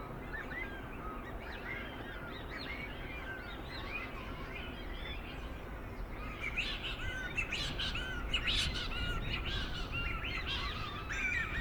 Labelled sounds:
Boyd's Shearwater (Puffinus boydi)